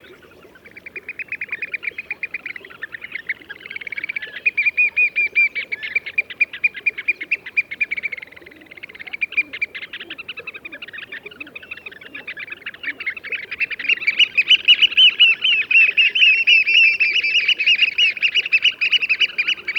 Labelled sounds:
Eurasian Oystercatcher (Haematopus ostralegus)
- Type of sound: piping display
- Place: Lochdon, Isle of Mull, Scotland, United Kingdom
- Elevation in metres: 10
- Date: 2001-02-18 08:00